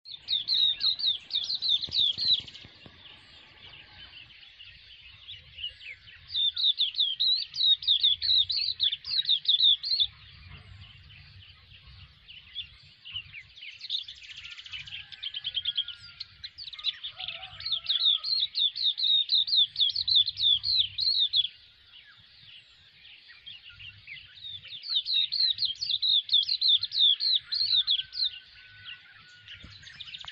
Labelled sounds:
Pale White-eye (Zosterops flavilateralis)
- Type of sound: song
- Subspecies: flavilateralis
- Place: Mandegee farm, oloitoktok, Kenya
- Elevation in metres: 1500
- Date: 2020-11-22 5:59